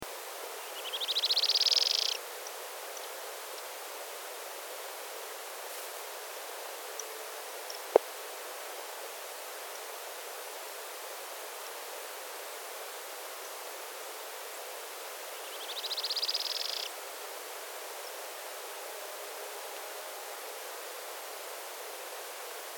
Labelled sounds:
Streak-backed Canastero (Asthenes wyatti)
- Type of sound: song
- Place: Páramo La Águila, Mérida, Venezuela
- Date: 2007-01-11 09:30